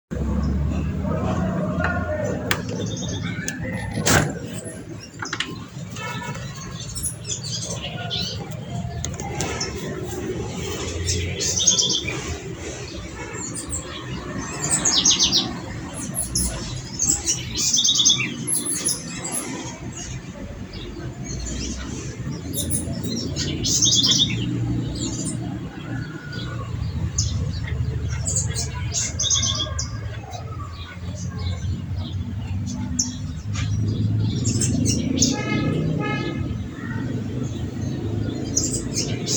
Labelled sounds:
House Wren (Troglodytes aedon)
- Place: Los Esteros (near Manta), Manta, Manabí, Ecuador
- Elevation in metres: 20
- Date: 2022-09-08 08:06